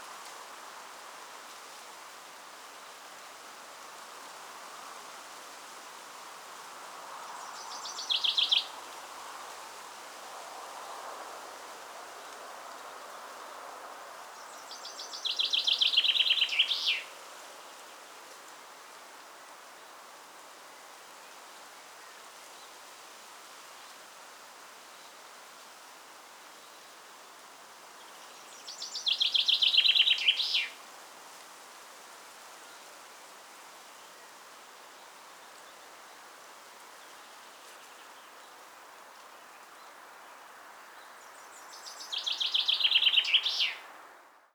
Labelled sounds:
Common Chaffinch (Fringilla coelebs)
- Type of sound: song